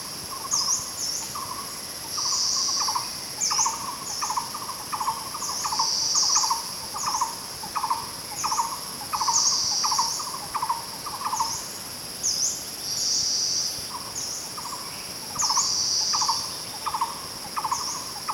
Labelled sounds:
Blue-throated Barbet (Psilopogon asiaticus)
- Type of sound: song
- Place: Chiang Mai, Amphoe Mueang Chiang Mai, Chang Wat Chiang Mai, Thailand
- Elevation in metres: 1000
- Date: 1983-02-11 11:30